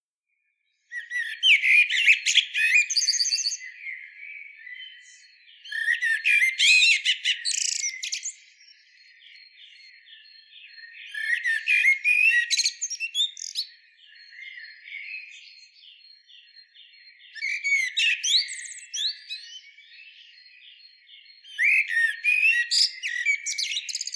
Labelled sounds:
Common Blackbird (Turdus merula)
- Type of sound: song
- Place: Essen-Werden, Ruhrgebiet, Nordrhein-Westfalen, Germany
- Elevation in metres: 90
- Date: 2017-03-25 05:46